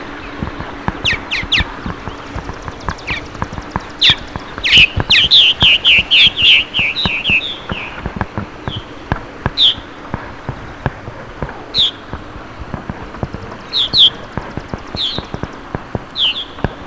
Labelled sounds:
Purple Martin (Progne subis)
- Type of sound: song
- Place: Michigan, Sherwood, United States
- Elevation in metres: 265
- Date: 2007-07-09